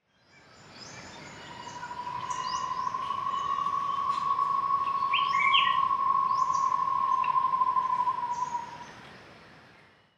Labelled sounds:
Asian Barred Owlet (Glaucidium cuculoides)
- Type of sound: call
- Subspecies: deignani
- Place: Angkor Wat, Siem Reap, Cambodia
- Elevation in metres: 20
- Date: 2023-12-28 06:45